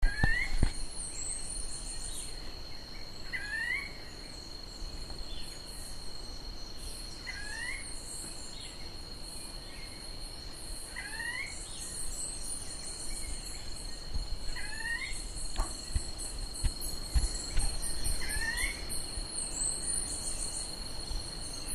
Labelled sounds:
Ruddy Foliage-gleaner (Clibanornis rubiginosus)
- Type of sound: call
- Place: RNA Arrierito Antioqueño, Anorí, Antioquia, Colombia
- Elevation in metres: 1800
- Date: 2012-01-31 06:30